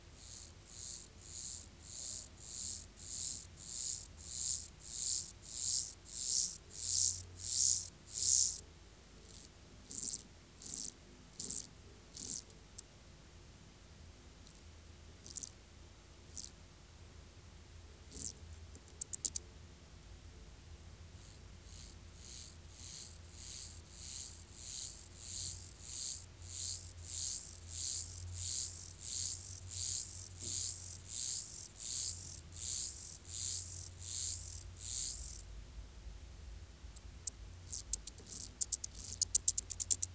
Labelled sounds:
Mottled Grasshopper (Myrmeleotettix maculatus)
- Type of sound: calling song, courtship song, female song
- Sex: female, male
- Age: adult
- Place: Wekeromse Zand, Netherlands
- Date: 1993-06-12
- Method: studio recording
- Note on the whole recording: m+v, geen lich.kontakt, 31°C, setting:10